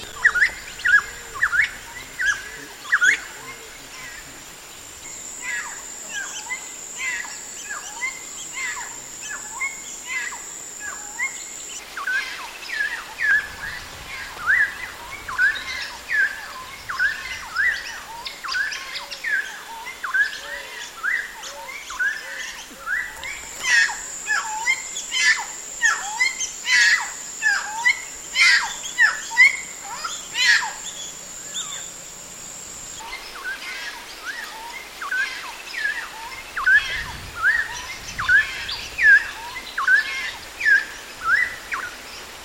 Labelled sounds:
Tanimbar Friarbird (Philemon plumigenis)
- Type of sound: call, song
- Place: Yamdena, West Maluku Tenggara, Maluku, Indonesia
- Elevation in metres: 90
- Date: 2014-10-21 07:30